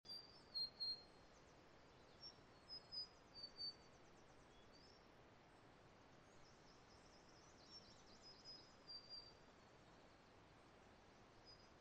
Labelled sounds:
Large-billed Leaf Warbler (Phylloscopus magnirostris)
- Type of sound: song
- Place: Wolong-Balangshan Rd, bends below tunnel, Sichuan, China
- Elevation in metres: 3000
- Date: 2016-05-23 12:00